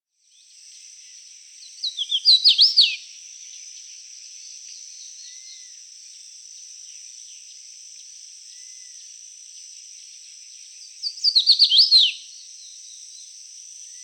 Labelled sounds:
Mangrove Warbler (Setophaga petechia)
- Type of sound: song
- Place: Celestun, Yucatan 0 -, Mexico
- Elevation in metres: 100
- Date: 1998-11-29 07:00